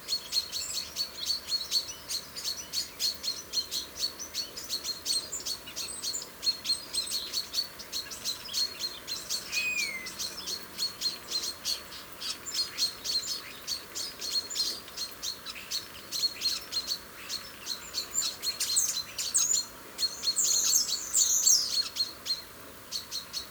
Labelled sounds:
Common Chaffinch (Fringilla coelebs)